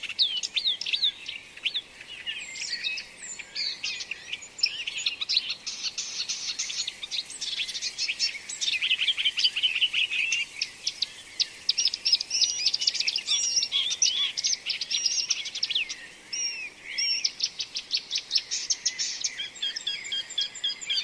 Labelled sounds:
Marsh Warbler (Acrocephalus palustris)